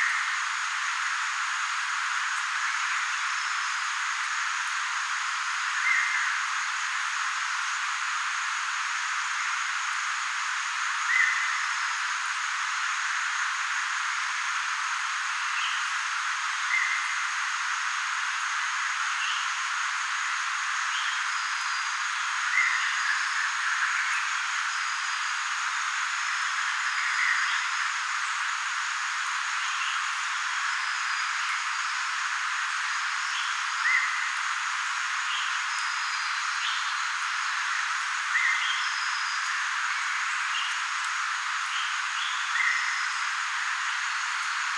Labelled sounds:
Green-headed Oriole (Oriolus chlorocephalus)
- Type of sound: call